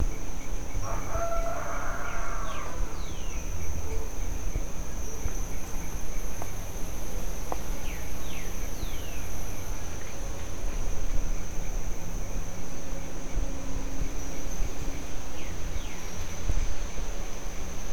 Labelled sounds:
Chestnut-bellied Hummingbird (Saucerottia castaneiventris)
- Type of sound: song
- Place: DMI Bosque seco del chicamocha, Soatá, Boyacá, Colombia
- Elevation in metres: 1800
- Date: 2019-05-04 16:20